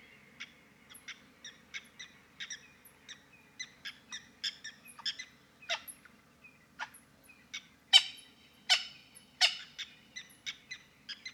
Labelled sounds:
Natal Spurfowl (Pternistis natalensis)
- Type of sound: call